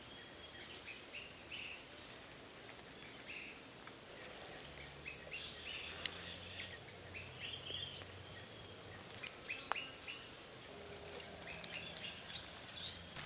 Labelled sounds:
Stripe-necked Tody-Tyrant (Hemitriccus striaticollis)
- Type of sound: call, song
- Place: Araguaína, Tocantins Chácara do Pedro Araujo, Brazil
- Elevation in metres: 220
- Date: 2022-12-05 16:05